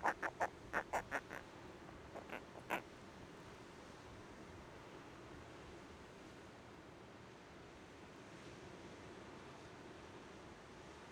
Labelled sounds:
Northern Fulmar (Fulmarus glacialis)
- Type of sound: call